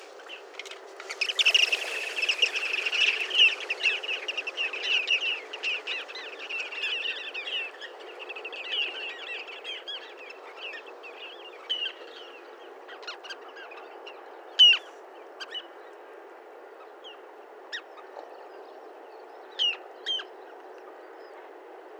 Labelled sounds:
Ruddy Turnstone (Arenaria interpres)
- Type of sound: call, flight call
- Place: Mauger - Foucarville, Manche, Normandie, France
- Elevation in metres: 0
- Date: 2024-03-06 12:03